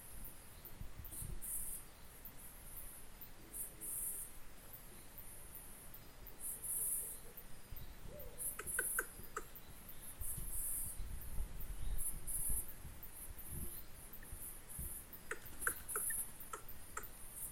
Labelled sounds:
Andean Motmot (Momotus aequatorialis)